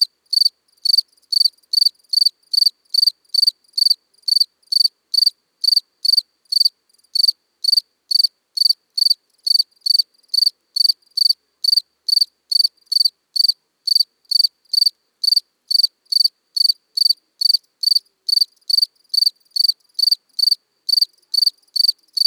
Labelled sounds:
Field Cricket (Gryllus campestris)
- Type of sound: calling song